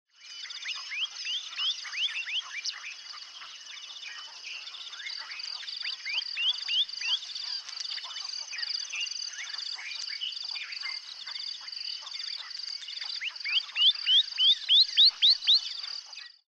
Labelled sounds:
Red-faced Cisticola (Cisticola erythrops)
- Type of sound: song
- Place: farms west of Chisamba, Central province, Zambia
- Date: 2017-12-04 05:15